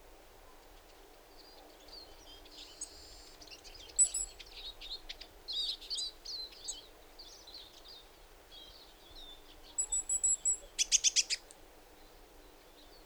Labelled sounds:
Willow Tit (Poecile montanus)